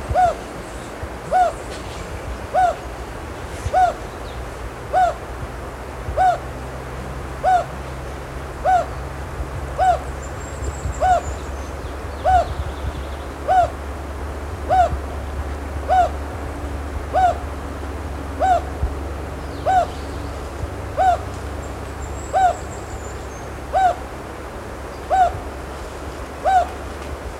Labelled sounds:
Jocotoco Antpitta (Grallaria ridgelyi)
- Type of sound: song